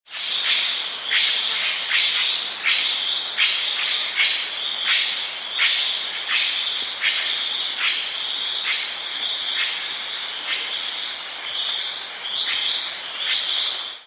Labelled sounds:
Blue-headed Parrot (Pionus menstruus)
- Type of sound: song
- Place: Roura, Montagne des Chevaux, French Guiana
- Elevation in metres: 110
- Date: 2019-06-09 16:00